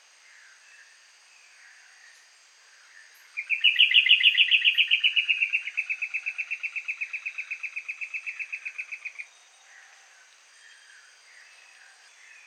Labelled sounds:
Dusky Antbird (Cercomacroides tyrannina)
- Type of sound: song